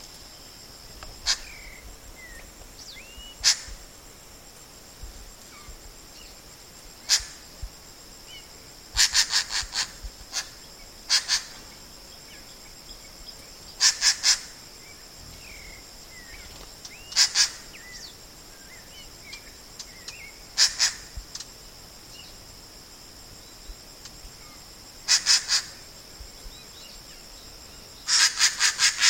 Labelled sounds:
Band-backed Wren (Campylorhynchus zonatus)
- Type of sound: song
- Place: Finca Ardea Alba Robles, Jinotega, Nicaragua
- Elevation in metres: 950
- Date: 2015-06-09 10:00
- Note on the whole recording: A duet in the recording middle part. Open are with scattered trees. Close to a lake